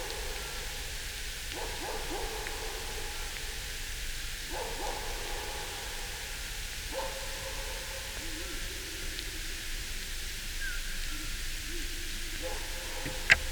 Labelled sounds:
Eurasian Pygmy Owl (Glaucidium passerinum)
- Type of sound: song